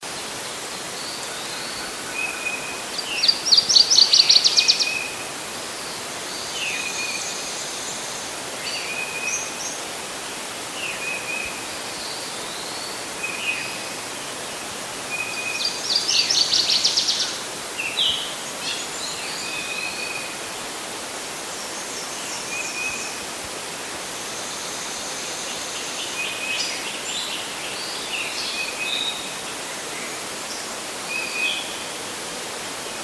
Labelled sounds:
Northern Waterthrush (Parkesia noveboracensis)
- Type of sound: song
- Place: Martin Hugh Macguire Hemlocks BCA, Clarence Fahnestock Memorial SP, New York, United States
- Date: 2013-06-22 6:40